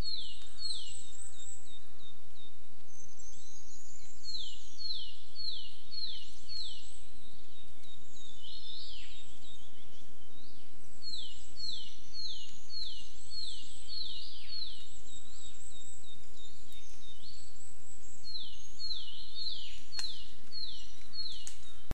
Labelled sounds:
Green-backed Tit (Parus monticolus)
- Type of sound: song